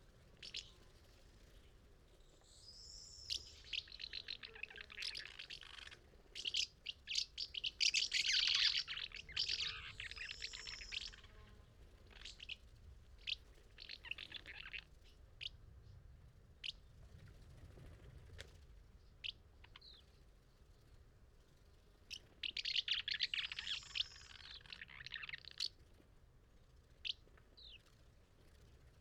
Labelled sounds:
Common House Martin (Delichon urbicum)